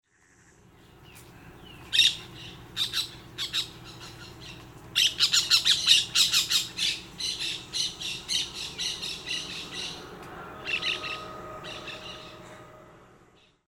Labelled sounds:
Grey-cheeked Parakeet (Brotogeris pyrrhoptera)
- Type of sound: flight call
- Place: Guayas: Cerro Blanco, Ecuador
- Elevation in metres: 300